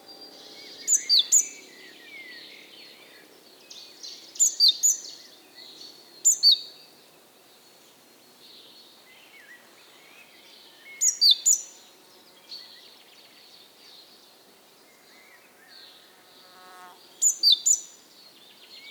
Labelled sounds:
Great Tit (Parus major)